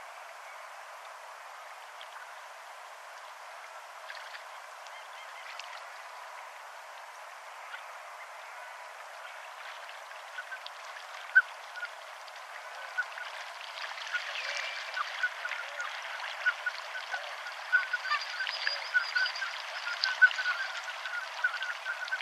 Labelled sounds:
Common Scoter (Melanitta nigra)